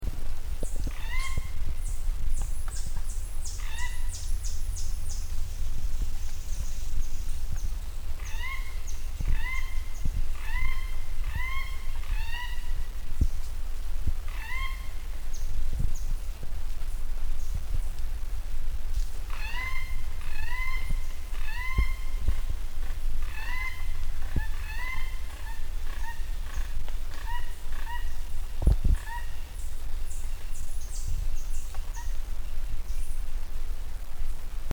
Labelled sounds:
Plate-billed Mountain Toucan (Andigena laminirostris)
- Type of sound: call
- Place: Bellavista, Tandayapa, Ecuador
- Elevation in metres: 2300
- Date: 2005-12-05 7:15